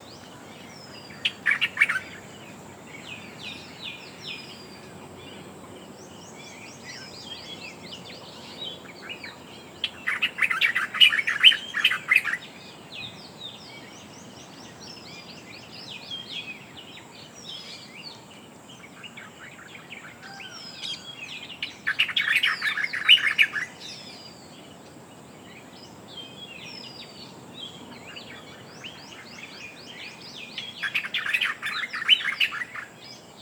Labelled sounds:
White-browed Bulbul (Pycnonotus luteolus)
- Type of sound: song
- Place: Tangalle, Hambantota, Southern Province, Sri Lanka
- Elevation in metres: 0
- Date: 2015-01-23 07:00
- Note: background surf; no filter